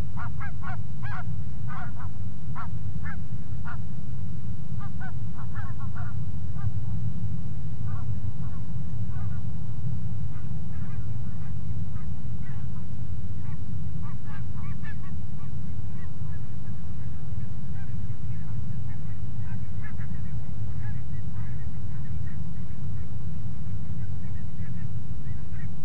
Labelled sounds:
Barnacle Goose (Branta leucopsis)
- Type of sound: flight call